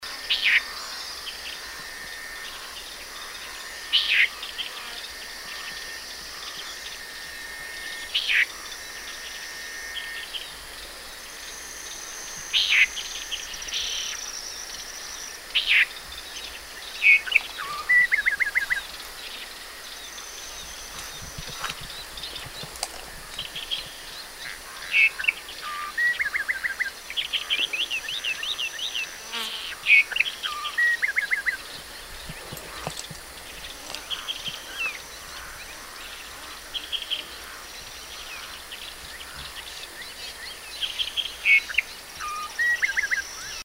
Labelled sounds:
Madagascar Swamp Warbler (Acrocephalus newtoni)
- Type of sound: song
- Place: Mananara Lodge, Anjozorobe, Madagascar
- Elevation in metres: 1300
- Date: 2013-12-15 09:30